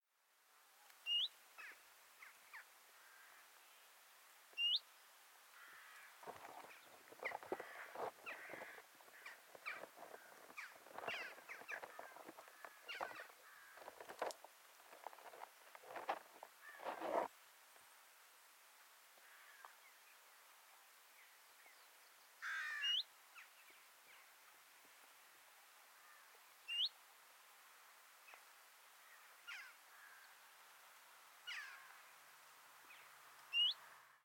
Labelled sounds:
Willow Warbler (Phylloscopus trochilus)
- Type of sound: call
- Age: juvenile
- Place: Derrycassan, Ireland
- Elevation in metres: 20
- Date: 2020-07-08 12:00
- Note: Calls from bird, probably juvenile, foraging, in roadside willow shrubbery. Also Rook and Eurasian Jackdaw. High pass filter (12db, 1000Hz) applied to reduce distracting background rustles